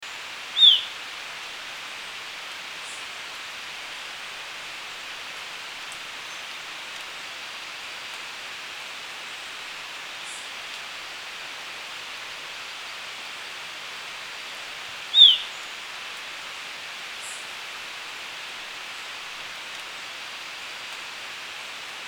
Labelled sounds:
Ochre-breasted Antpitta (Grallaricula flavirostris)
- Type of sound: song
- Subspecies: costaricensis
- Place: Tapanti National Park, Provincia de Cartago, Costa Rica
- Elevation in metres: 1500
- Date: 2016-12-06 10:38